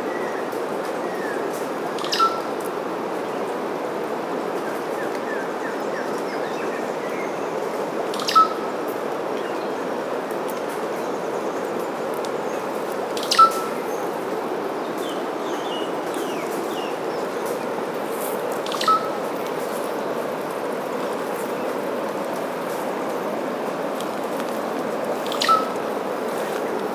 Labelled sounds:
Russet-backed Oropendola (Psarocolius angustifrons)
- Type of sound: call